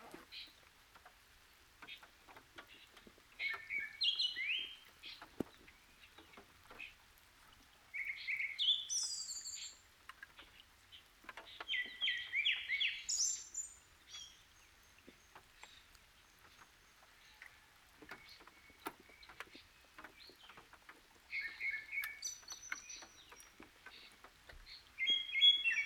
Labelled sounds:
Japanese Thrush (Turdus cardis)
- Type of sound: song